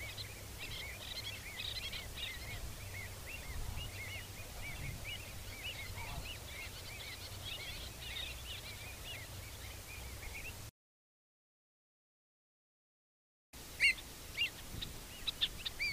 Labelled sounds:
Little Tern (Sternula albifrons)